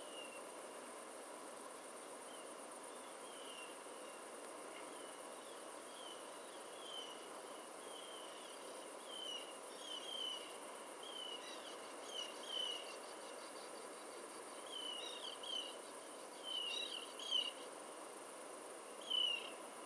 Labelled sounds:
Arctic Tern (Sterna paradisaea)
- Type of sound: nocturnal flight call